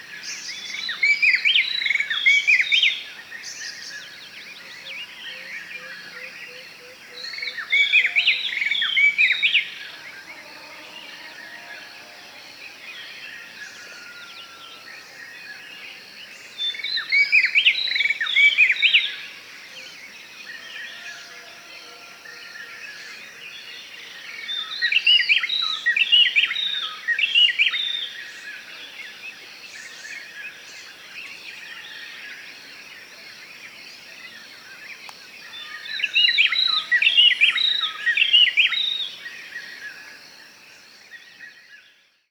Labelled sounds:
White-browed Robin-Chat (Cossypha heuglini)
- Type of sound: song